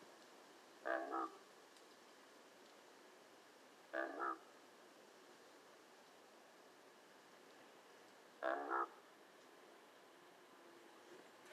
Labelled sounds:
Northern Raven (Corvus corax)
- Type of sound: call